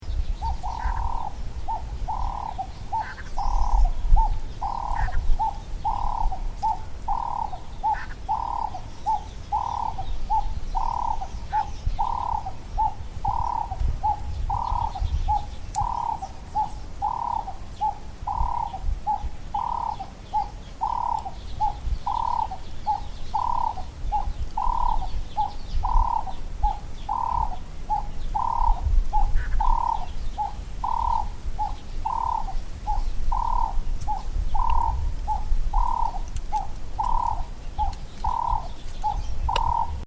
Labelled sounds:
Ring-necked Dove (Streptopelia capicola)
- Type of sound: call
- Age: adult
- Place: Inkosana Lodge, Okhahlamba Local Municipality (near Cathkin Park), Uthukela DC, KwaZulu-Natal, South Africa
- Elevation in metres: 1200
- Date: 2010-08-15 11:00
- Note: Recorded with Zoom H2 digital recorder in mp3 format; normalized